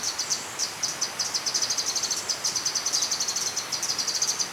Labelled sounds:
Crimson-backed Sunbird (Leptocoma minima)
- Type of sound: alarm call
- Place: Kakkadampoyil, Malappuram, Kerala, India
- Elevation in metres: 650
- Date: 2015-02-08 10:00